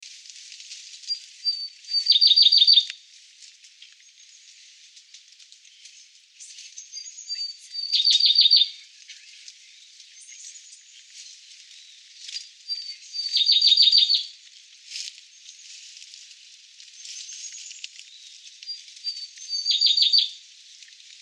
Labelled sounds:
Brown Emutail (Bradypterus brunneus)
- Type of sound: song
- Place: Vohiparara trail, Ranomafana NP, Fianarantsoa Prov., Madagascar
- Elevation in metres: 1173
- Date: 2010-11-12 12:32